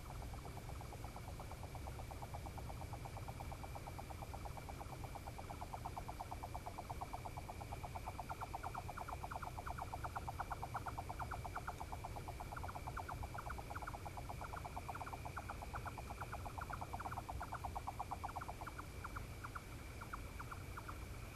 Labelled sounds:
Red-necked Nightjar (Caprimulgus ruficollis)